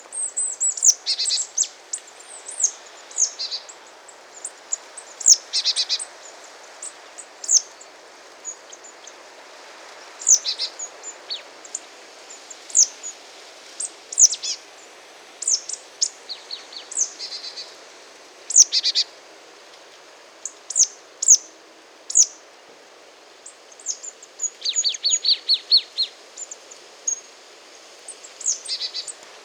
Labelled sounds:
Marsh Tit (Poecile palustris)
- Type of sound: alarm call, call, interaction calls, various calls
- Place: Moisson, Yvelines, Île-de-France, France
- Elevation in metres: 30
- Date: 2021-03-07 08:00